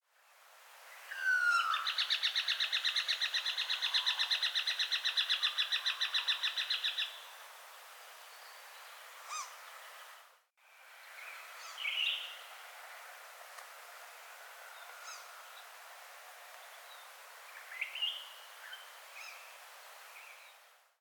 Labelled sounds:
White-plumed Honeyeater (Ptilotula penicillata)
- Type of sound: call
- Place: Mount Remarkable National Park (near Wilmington), South Australia, Australia
- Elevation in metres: 150
- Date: 2013-07-08 05:50
- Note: Several birds calling/singing in dawn chorus. Same recording session as XC241047 Recorded modified: noise removal, high-pass filtering